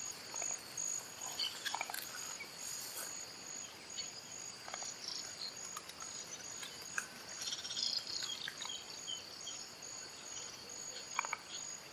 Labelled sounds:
Jabiru (Jabiru mycteria)
- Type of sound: drumming